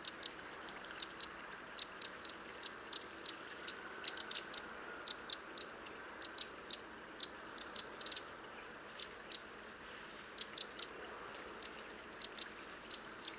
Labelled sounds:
Eurasian Wren (Troglodytes troglodytes)
- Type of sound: call